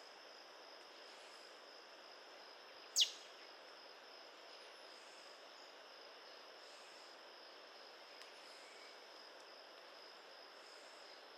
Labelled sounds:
Buffy-fronted Seedeater (Sporophila frontalis)
- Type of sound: call